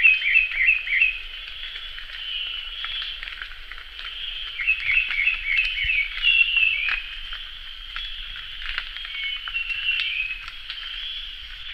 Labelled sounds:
Mountain Mouse-warbler (Origma robusta)
- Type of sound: song